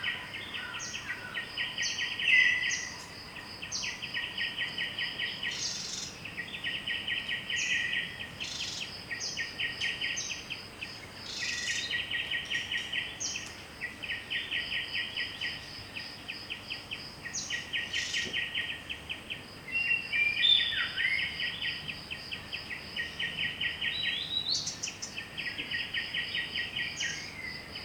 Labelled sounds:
Pin-striped Tit-Babbler (Mixornis gularis)
- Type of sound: song